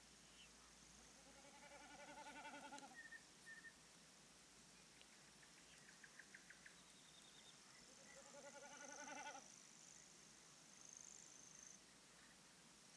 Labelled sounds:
Common Snipe (Gallinago gallinago)
- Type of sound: display flight, song
- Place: Lawki Swamp, Biebrza NP, Gm. Trzcianne, moniecki, podlaskie, Poland
- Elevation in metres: 100
- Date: 2020-05-22 2:50